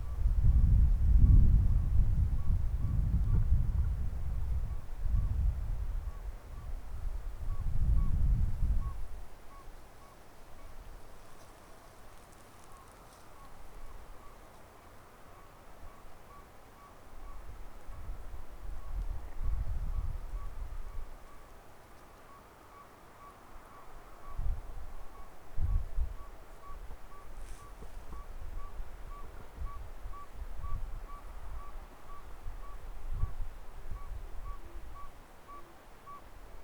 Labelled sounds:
Northern Saw-whet Owl (Aegolius acadicus)
- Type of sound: song